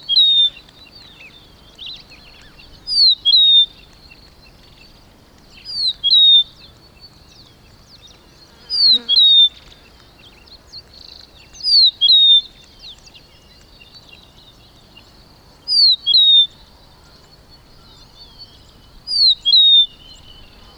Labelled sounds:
Rufous-naped Lark (Mirafra africana)
- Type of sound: song